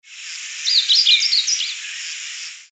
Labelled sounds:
Blackish-blue Seedeater (Amaurospiza moesta)
- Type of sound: song
- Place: Santa Ines, San Rafael, Itapua, Paraguay
- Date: 2001-11-24